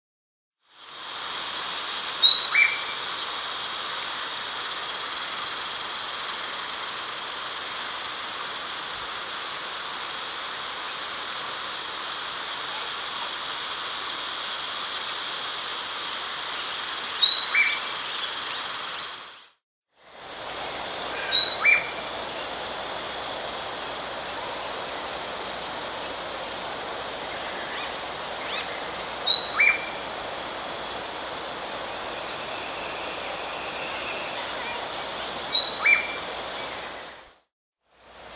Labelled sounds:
White-bellied Thicket Fantail (Rhipidura leucothorax)
- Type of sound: song
- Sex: male
- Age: adult
- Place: Ok Menga, North Fly, Western Province, Papua New Guinea
- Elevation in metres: 700
- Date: 1993-10-10 07:40